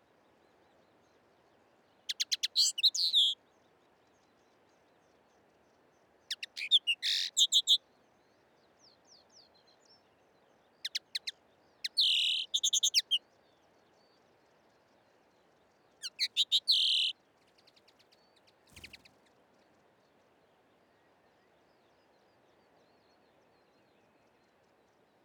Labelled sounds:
Common Linnet (Linaria cannabina)
- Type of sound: song